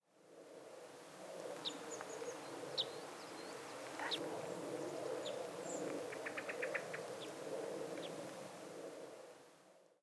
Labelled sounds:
Red Crossbill (Loxia curvirostra)
- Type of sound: flight call
- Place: Nationalpark Schwarzwald, Baden-Württemberg, Germany
- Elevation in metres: 1000
- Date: 2016-10-09 10:50
- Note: A single bird in flight. Type A